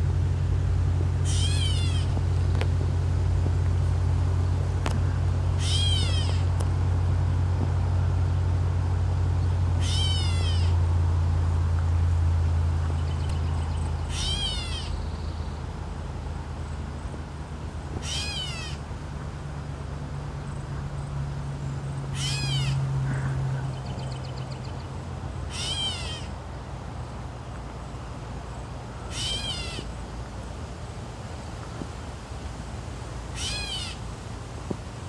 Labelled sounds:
Grey Catbird (Dumetella carolinensis)
- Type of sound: alarm call